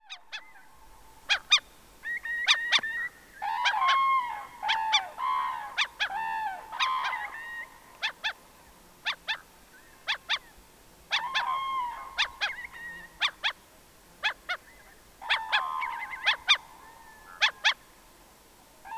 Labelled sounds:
Common Gull (Larus canus)
- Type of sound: alarm call
- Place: Iso Tolkansuo, Utajärvi-Vaala, Pohjois-Pohjanmaa, Finland
- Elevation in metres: 130
- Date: 2021-07-14 05:05